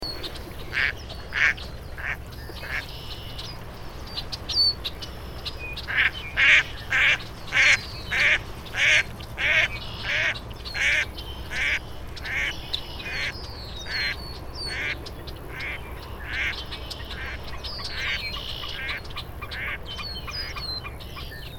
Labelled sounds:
Mottled Duck (Anas fulvigula)
- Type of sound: call
- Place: Celery Fields, Sarasota, Saraosta Co., Florida, United States
- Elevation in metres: 5
- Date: 2012-05-24 13:30
- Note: calls from the female of a pair of birds as they flushed away from me on a medium sized pond. The female appeared to be phenotypically pure, but the male showed a few signs of hybridization with Mallard